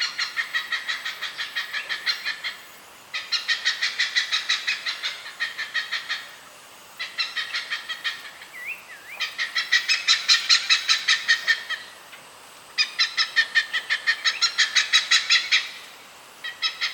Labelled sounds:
Oriental Pied Hornbill (Anthracoceros albirostris)
- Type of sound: call